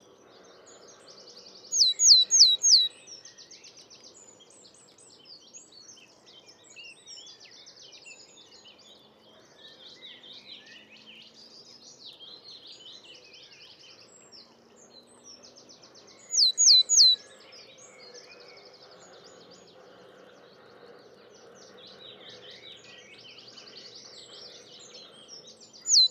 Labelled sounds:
Willow Tit (Poecile montanus)
- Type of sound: song
- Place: Wheldrake Ings NR, York, England, United Kingdom
- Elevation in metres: 10
- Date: 2023-04-17 07:00